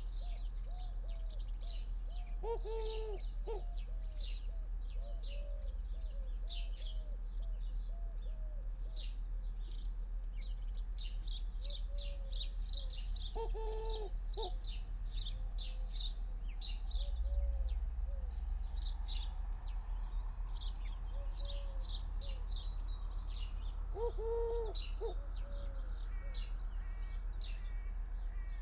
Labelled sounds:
Eurasian Collared Dove (Streptopelia decaocto)